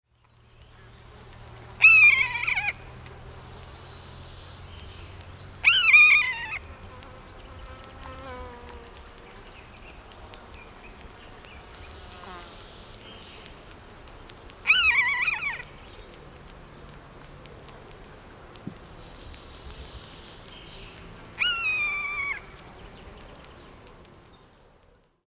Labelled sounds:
Common Buzzard (Buteo buteo)
- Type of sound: flight call
- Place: Naturpark Stromberg-Heuchelberg, Baden-Württemberg, Germany
- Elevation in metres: 380
- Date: 2015-05-31
- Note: Soaring low over ground, trying to gain height. Farmland. Morning